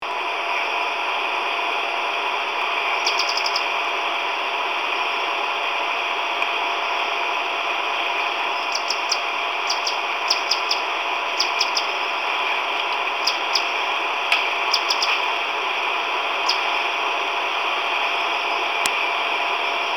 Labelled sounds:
Grey-headed Canary-flycatcher (Culicicapa ceylonensis)
- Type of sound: call
- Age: adult
- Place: Matupi, Mindat, Chin State, Myanmar
- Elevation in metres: 1300
- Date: 2006-02-23 10:00